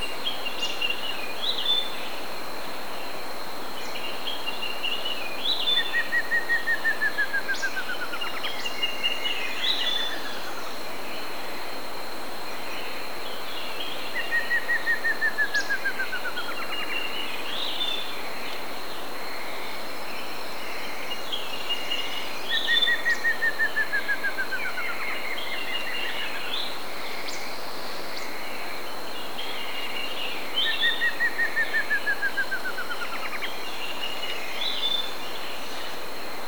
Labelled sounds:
Plain Antvireo (Dysithamnus mentalis)
- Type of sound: song